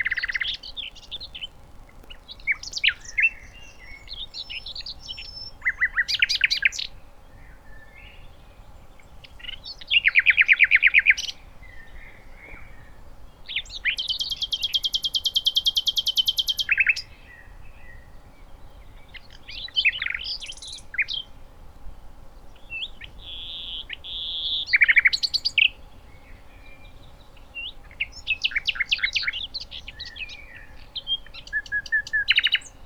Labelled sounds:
Common Nightingale (Luscinia megarhynchos)
- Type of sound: song